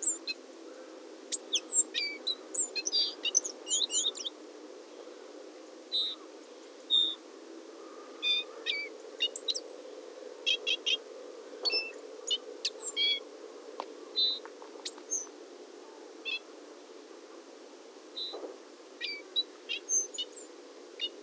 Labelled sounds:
Corsican Finch (Carduelis corsicana)